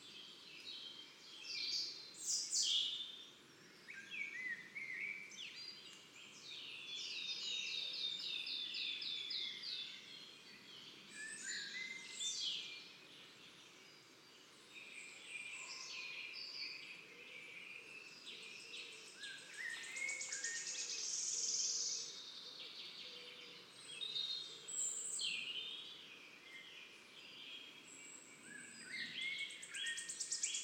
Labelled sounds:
Wood Warbler (Phylloscopus sibilatrix)
- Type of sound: song